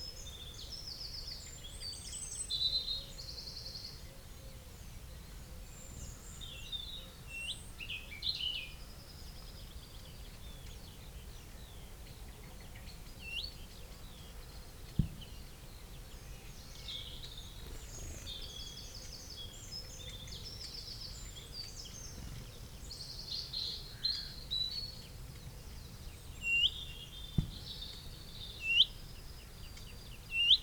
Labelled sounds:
Willow Warbler (Phylloscopus trochilus)
- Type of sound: call